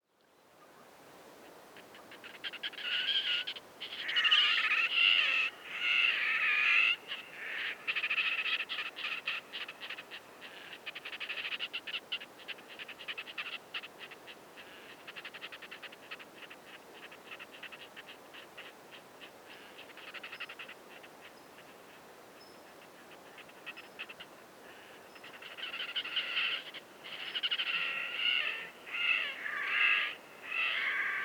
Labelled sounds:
Red-necked Grebe (Podiceps grisegena)
- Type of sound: song
- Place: Saadjärve Yacht Club Holiday Resort (near Tabivere), Tartu, Tartu maakond, Estonia
- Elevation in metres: 60
- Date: 2023-04-25 02:00